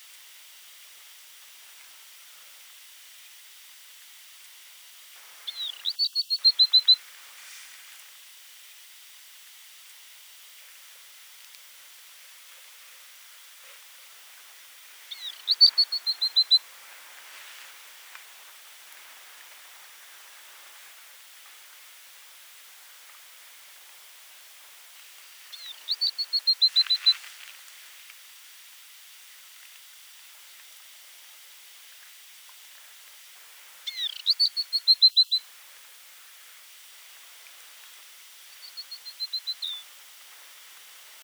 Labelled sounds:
Asian Desert Warbler (Curruca nana)
- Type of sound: song